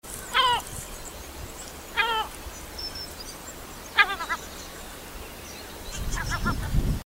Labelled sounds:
Yellow-legged Gull (Larus michahellis)
- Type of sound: call
- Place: Etang de Gruissan, Gruissan, Languedoc-Rousillon, France
- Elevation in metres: 0
- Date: 2011-05-13
- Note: Several of these gulls seen here